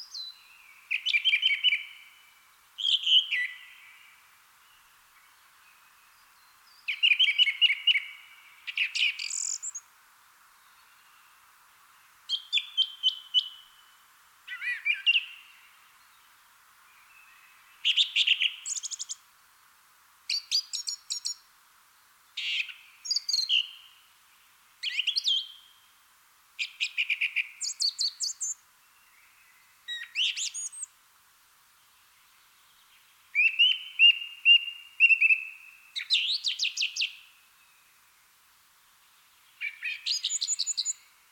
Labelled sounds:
Song Thrush (Turdus philomelos)
- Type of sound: song